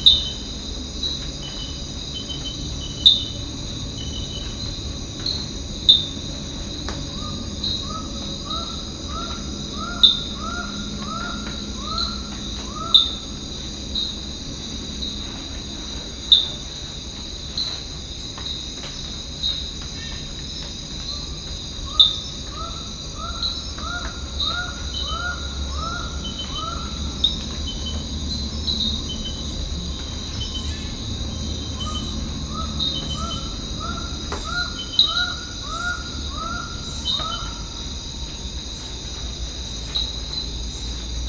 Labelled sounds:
Collared Forest Falcon (Micrastur semitorquatus)
- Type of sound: song